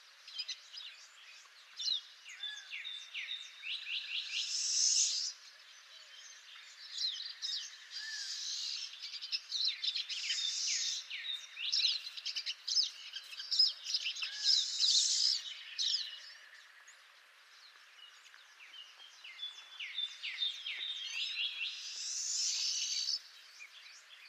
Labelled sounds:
Pine Siskin (Spinus pinus)